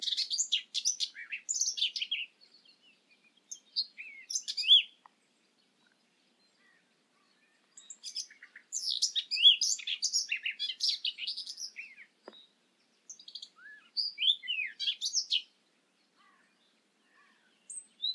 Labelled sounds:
Common Whitethroat (Curruca communis)
- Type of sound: song
- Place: Oder-Spree (near Tauche), Brandenburg, Germany
- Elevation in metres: 70
- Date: 2020-07-04 04:33